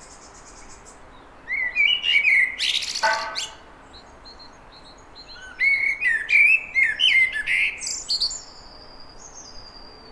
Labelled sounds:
Common Blackbird (Turdus merula)
- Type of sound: song